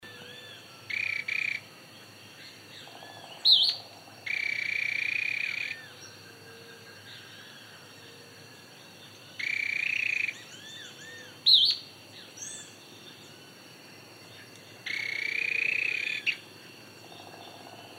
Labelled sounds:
Yellow Tyrannulet (Capsiempis flaveola)
- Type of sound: call, song
- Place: Reserva Ecológica de Guapi Açu (REGUA), RJ, Brazil
- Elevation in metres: 30
- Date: 2014-10-14 06:15
- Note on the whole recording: Extended cut of trilly chatter from a bird along Yellow Trail. Very obvious Euler's in foreground, but not the target. Noise below 100Hz and in 5-6kHz bandpass (insects) filtered. Signal amplified several dB